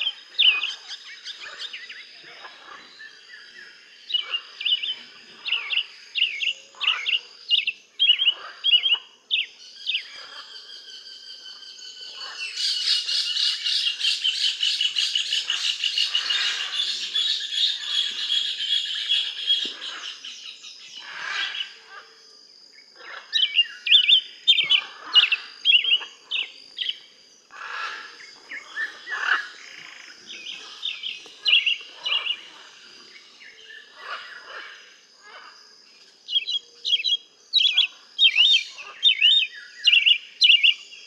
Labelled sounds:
Blue-and-yellow Macaw (Ara ararauna)
- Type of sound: call